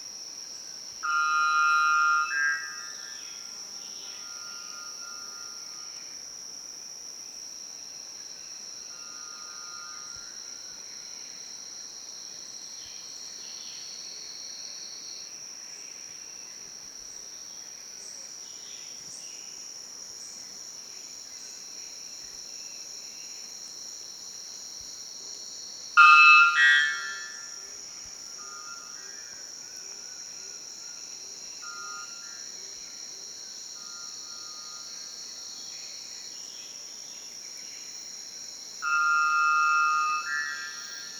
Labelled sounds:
White Bellbird (Procnias albus)
- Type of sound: song